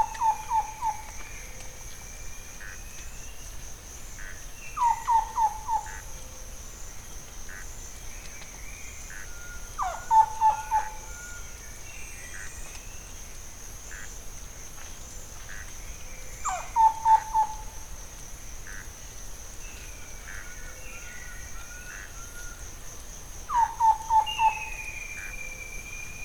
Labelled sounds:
Amazonian Antpitta (Hylopezus berlepschi)
- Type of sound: call